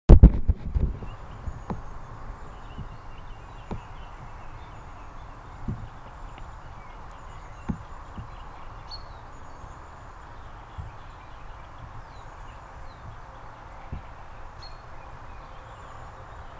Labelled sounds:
Common Chaffinch (Fringilla coelebs)
- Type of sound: alarm call
- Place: observatorio de la rocina, el rocío, huelva, andalucía, Spain
- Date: 2014-04-27
- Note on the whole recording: We walk and a family was flused. A litle pine forest. Caminando por un pequeño pinar una familia de pinzones que estaba en el suelo se espanta